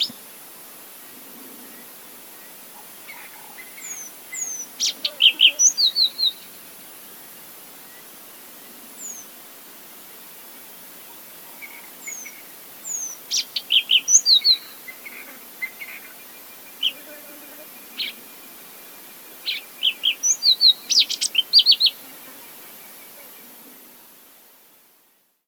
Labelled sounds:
Sabota Lark (Calendulauda sabota)
- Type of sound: song